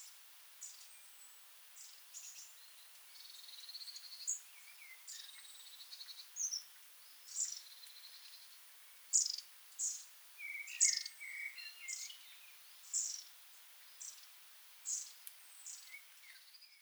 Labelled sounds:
Long-tailed Tit (Aegithalos caudatus)
- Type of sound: call